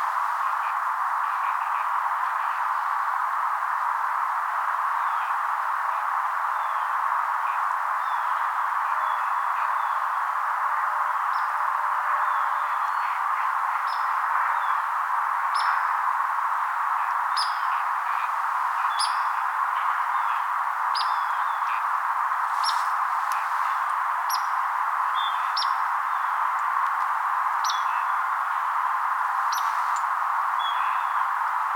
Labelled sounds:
Gadwall (Mareca strepera)